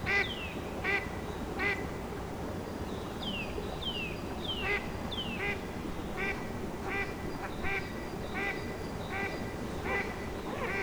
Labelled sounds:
Mallard (Anas platyrhynchos)
- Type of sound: call